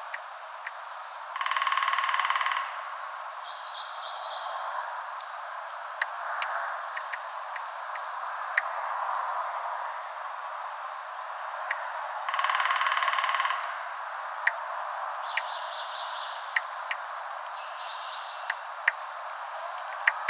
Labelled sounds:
Lesser Spotted Woodpecker (Dryobates minor)
- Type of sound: drumming